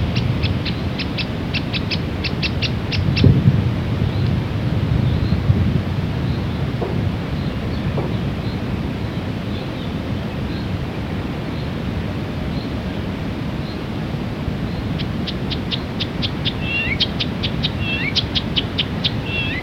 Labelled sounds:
Blyth's Reed Warbler (Acrocephalus dumetorum)
- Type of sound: song